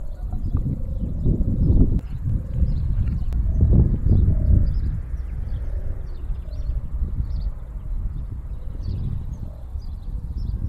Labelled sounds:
European Turtle Dove (Streptopelia turtur)
- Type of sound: song
- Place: Briteiros (Santo Estêvão), Guimarães, Braga, Portugal
- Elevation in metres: 130
- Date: 2022-07-02 12:14